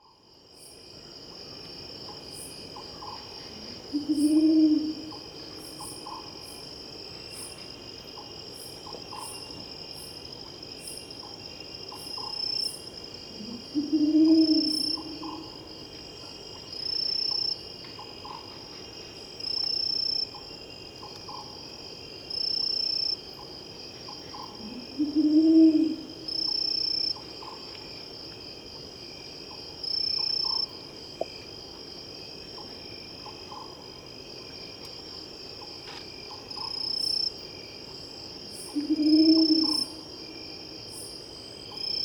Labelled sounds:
Brown Wood Owl (Strix leptogrammica)
- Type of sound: song
- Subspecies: ticehursti
- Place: Thikhong Substation, Thung Yai Naresuan Wildlife Sanctuary, Thailand
- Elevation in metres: 800
- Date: 2017-12-09 23:00